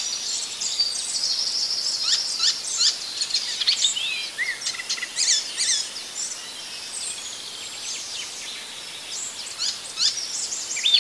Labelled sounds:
Icterine Warbler (Hippolais icterina)